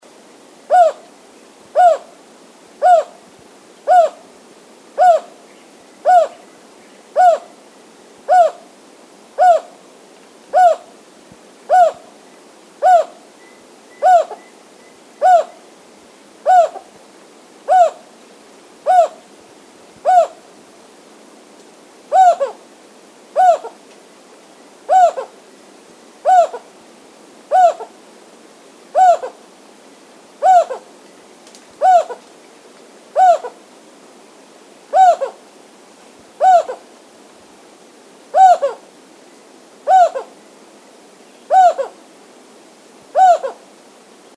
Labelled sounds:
Jocotoco Antpitta (Grallaria ridgelyi)
- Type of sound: song
- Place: Reserva Tapichalaca, Valladolid, Zamora-Chinchipe, Ecuador
- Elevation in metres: 2600
- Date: 2001-09-23 11:45